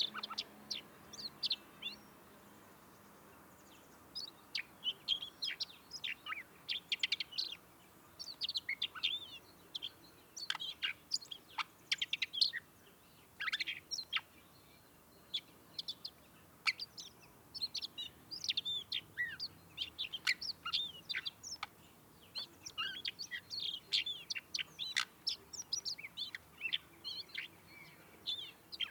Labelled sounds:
Alpine Accentor (Prunella collaris)
- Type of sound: subsong